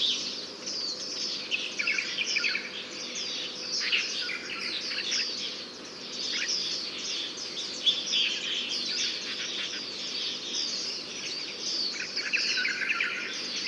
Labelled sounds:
Light-vented Bulbul (Pycnonotus sinensis)